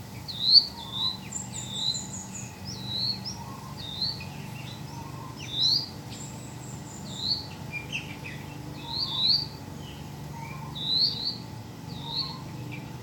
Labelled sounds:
Rufous-banded Honeyeater (Conopophila albogularis)
- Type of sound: call
- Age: adult
- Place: Charles Darwin University, Darwin Municipality, Northern Territory, Australia
- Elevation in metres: 10
- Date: 2021-04-15 15:21